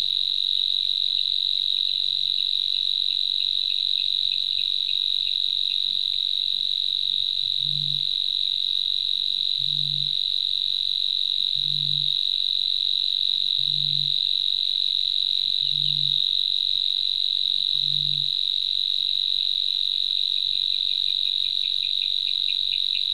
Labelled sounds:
Savi's Warbler (Locustella luscinioides)
- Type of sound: song